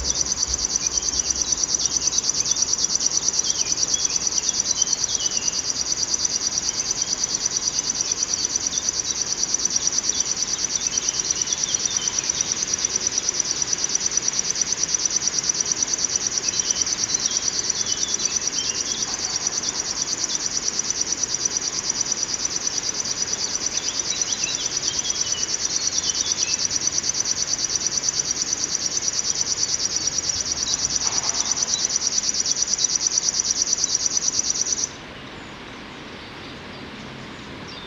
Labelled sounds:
River Warbler (Locustella fluviatilis)
- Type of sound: song